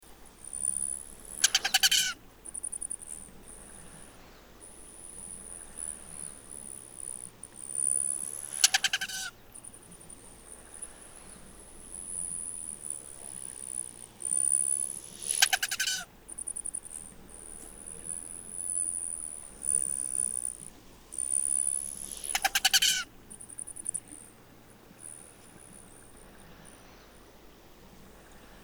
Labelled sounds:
Rufous Hummingbird (Selasphorus rufus)
- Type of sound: display
- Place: English Camp, San Juan Island National Historical Park, San Juan Co., Washington, United States
- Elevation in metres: 0
- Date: 2011-04-22 15:30
- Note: display noises from a male bird; the high pitched noises are from the wings in flight, the lower pitched noise by the tail at the bottom of the display dive, and the sputtering noises after the tail sounds from the 'waggle' display as it comes out of the dive